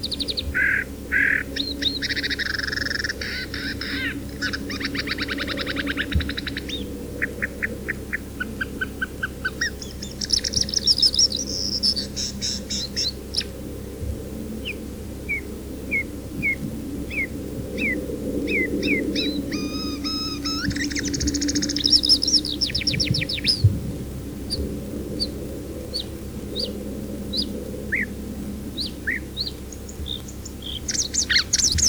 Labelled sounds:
Marsh Warbler (Acrocephalus palustris)